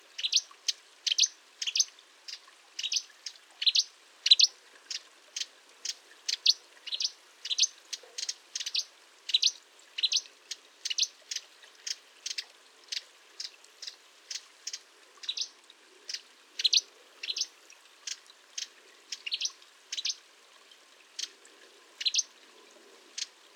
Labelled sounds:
Pale-footed Bush Warbler (Urosphena pallidipes)
- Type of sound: call, subsong
- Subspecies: laurentei
- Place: Tung Lung Chau, off Clearwater Bay peninsula, Hong Kong, China
- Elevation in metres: 70
- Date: 2020-11-11 11:30
- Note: Excited migrant responding to playback in dense shrub alongside stream. Normalised, 5dB NR, 12dB HP 1kHz